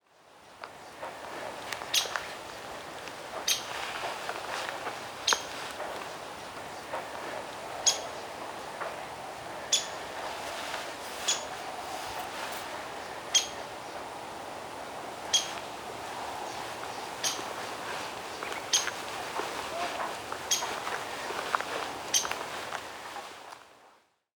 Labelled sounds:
Ladder-backed Woodpecker (Dryobates scalaris)
- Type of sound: call
- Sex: male
- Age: adult
- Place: Santa Ana National Wildlife Refuge, Texas, United States
- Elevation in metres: 30
- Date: 2022-02-20 12:09
- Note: natural vocalization from a snag